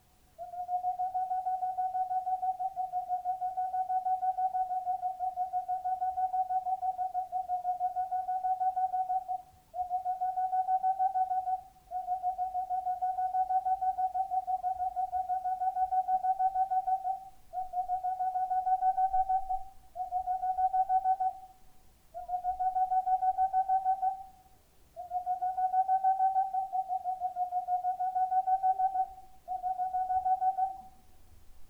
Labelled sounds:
Boreal Owl (Aegolius funereus)
- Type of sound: song
- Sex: male
- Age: adult
- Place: Puszcza Bydgoska, Nadleśnictwo Gniewkowo, Poland
- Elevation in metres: 70
- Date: 2023-04-16 05:00